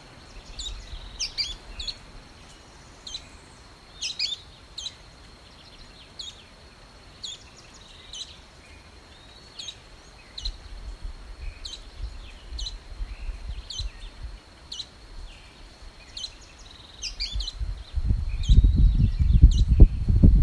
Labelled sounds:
Sooty-fronted Spinetail (Synallaxis frontalis)
- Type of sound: song